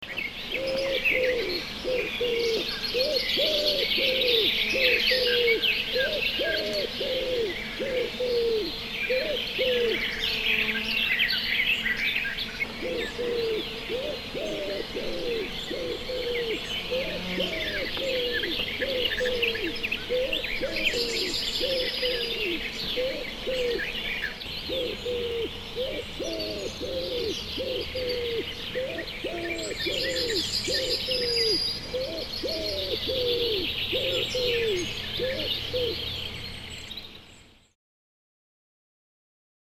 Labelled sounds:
Common Wood Pigeon (Columba palumbus)
- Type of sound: song
- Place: Nisus, Jaala, Finland
- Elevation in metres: 90
- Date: 1996-06-06